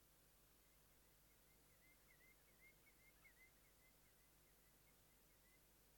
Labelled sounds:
Common Greenshank (Tringa nebularia)
- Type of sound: call, song
- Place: Kinloch, Isle of Rum, Scotland, United Kingdom
- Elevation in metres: 10
- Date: 2021-03-21 05:20